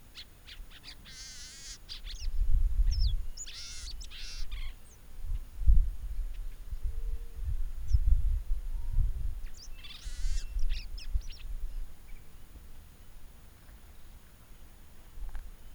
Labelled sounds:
Red-breasted Blackbird (Leistes militaris)
- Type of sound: song